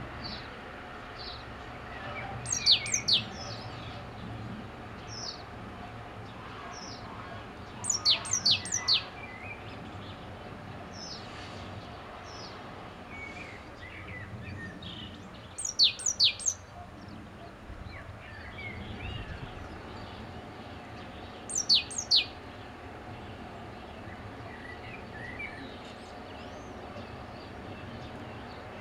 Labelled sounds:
Great Tit (Parus major)
- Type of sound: song